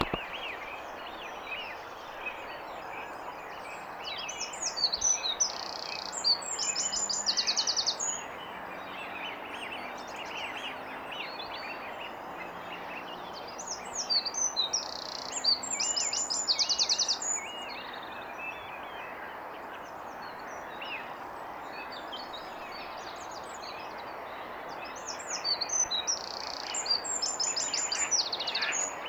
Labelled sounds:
Eurasian Wren (Troglodytes troglodytes)
- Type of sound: song
- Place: Trap Ground Allotments, Oxfordshire, England, United Kingdom
- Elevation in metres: 60
- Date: 2021-02-23 6:41